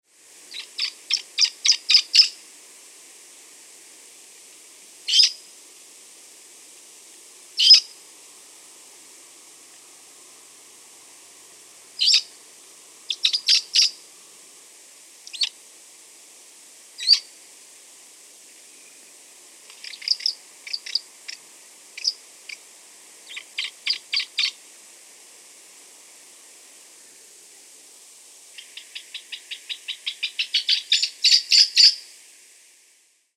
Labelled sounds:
Austral Pygmy Owl (Glaucidium nana)
- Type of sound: call
- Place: PN Lago Puelo, Chubut, Argentina